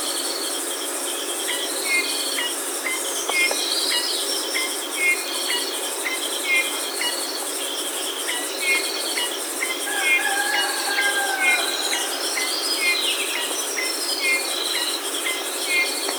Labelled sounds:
Crested Drongo (Dicrurus forficatus)
- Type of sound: song